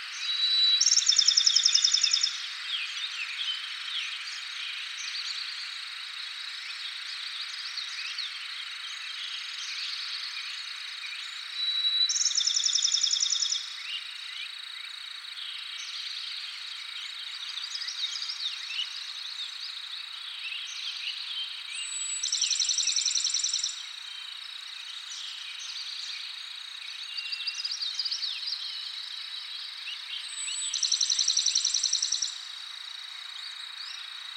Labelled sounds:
Bachman's Sparrow (Peucaea aestivalis)
- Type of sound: song